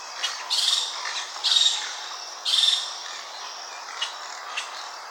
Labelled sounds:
Red-crowned Woodpecker (Melanerpes rubricapillus)
- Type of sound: song
- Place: Costa del Este, near Panama City, Panama
- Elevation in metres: 0
- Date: 2020-05-19 07:22